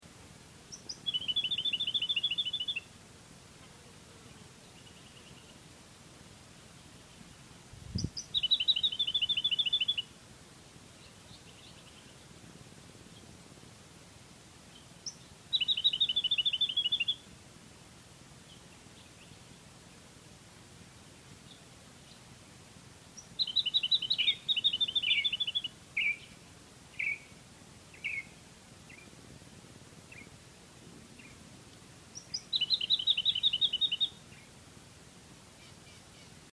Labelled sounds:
Jacky Winter (Microeca fascinans)
- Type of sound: song
- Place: Waterbank, Western Australia, Australia
- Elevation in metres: 110
- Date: 2013-04-08 09:44